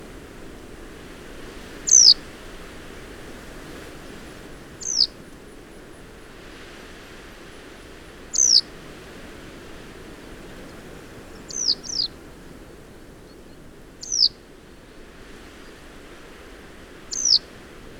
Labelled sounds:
Western Yellow Wagtail (Motacilla flava)
- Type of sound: call
- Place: Ryedale District (near West Heslerton), North Yorkshire, England, United Kingdom
- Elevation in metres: 160
- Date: 2018-05-30 06:30